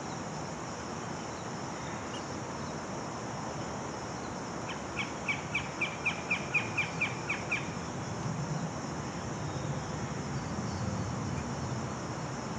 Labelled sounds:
Rosy-faced Lovebird (Agapornis roseicollis)
- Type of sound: call